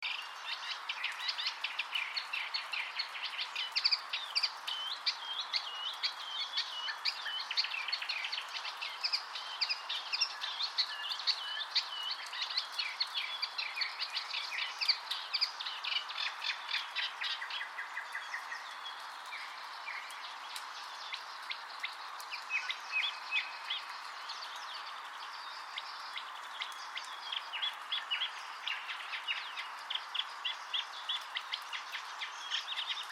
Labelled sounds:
Eurasian Reed Warbler (Acrocephalus scirpaceus)
- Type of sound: song
- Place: Laajalahti, Espoo, Uusimaa, Finland
- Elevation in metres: 30
- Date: 2015-05-24 11:33